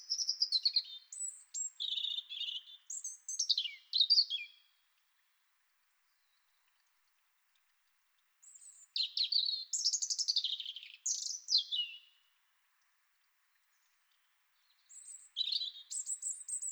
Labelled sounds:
European Robin (Erithacus rubecula)
- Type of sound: song